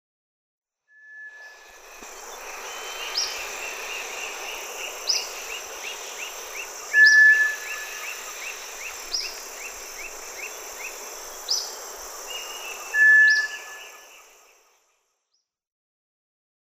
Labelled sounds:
Rufous-capped Nunlet (Nonnula ruficapilla)
- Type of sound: song
- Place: Xapuri, Acre, Brazil
- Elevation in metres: 220
- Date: 2013-06-22 06:30